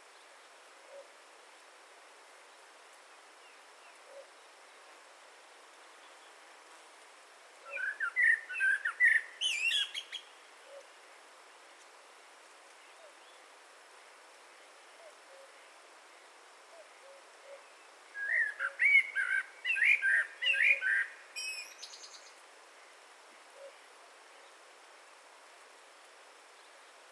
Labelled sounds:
Common Blackbird (Turdus merula)
- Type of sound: song